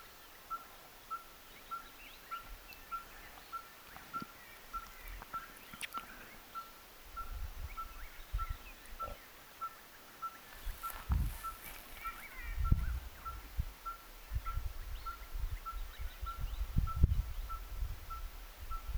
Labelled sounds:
Yellow-fronted Tinkerbird (Pogoniulus chrysoconus)
- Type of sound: call